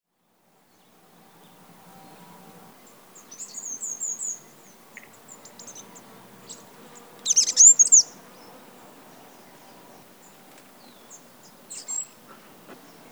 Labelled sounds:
Southern Double-collared Sunbird (Cinnyris chalybeus)
- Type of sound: song
- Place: Langebaan Country Estate, Western Cape, South Africa
- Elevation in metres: 10
- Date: 2017-04-20 10:00